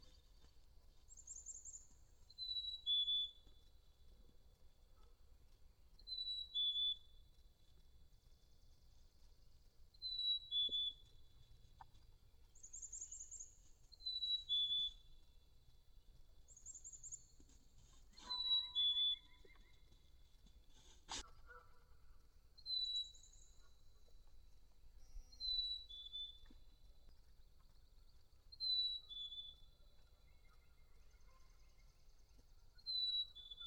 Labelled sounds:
Black-capped Chickadee (Poecile atricapillus)
- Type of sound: song
- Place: Watts Flats Wildlife Management Area, Town of Harmony (near Ashville), Chautauqua County, New York, United States
- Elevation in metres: 440
- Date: 2019-04-25 09:00